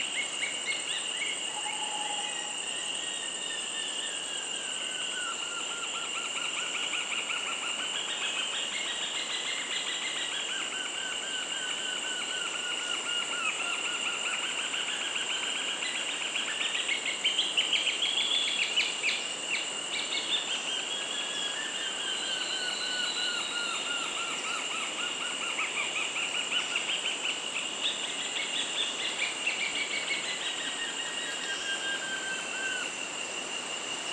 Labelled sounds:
Amazonian Barred Woodcreeper (Dendrocolaptes certhia)
- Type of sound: song
- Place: Boven Suriname, Sipaliwini, Suriname
- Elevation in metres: 80
- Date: 2019-02-20 00:00